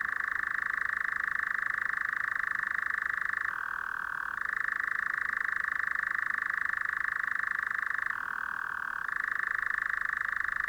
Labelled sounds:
European Nightjar (Caprimulgus europaeus)